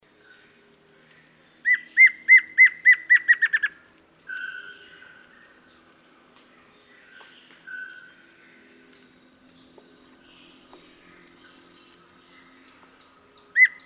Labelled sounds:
Plain Antvireo (Dysithamnus mentalis)
- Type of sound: song
- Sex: male
- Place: Ubatuba, SP. Folha Seca, Brazil
- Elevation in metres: 10
- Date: 2003-08-25 08:38
- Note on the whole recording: humid forest - male, in midstory